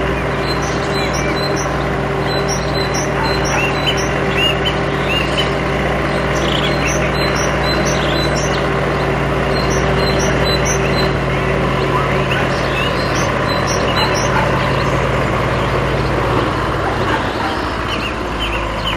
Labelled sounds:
Song Thrush (Turdus philomelos)
- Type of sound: song